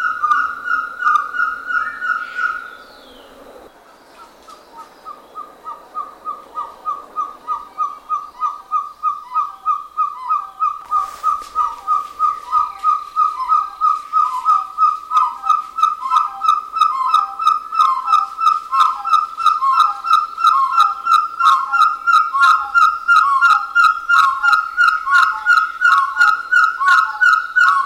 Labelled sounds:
Red-breasted Partridge (Arborophila hyperythra)